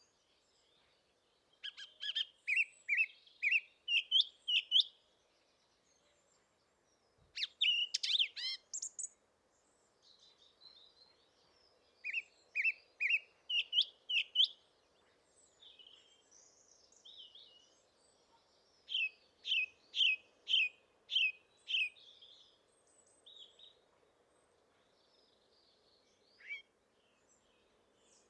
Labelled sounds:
Song Thrush (Turdus philomelos)